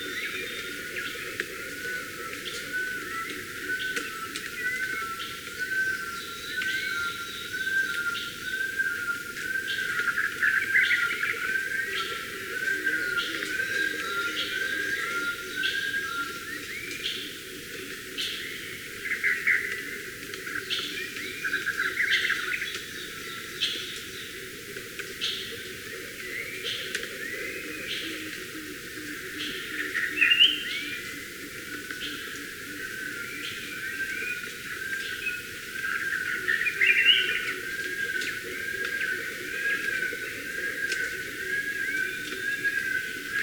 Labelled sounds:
Barred Long-tailed Cuckoo (Cercococcyx montanus)
- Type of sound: song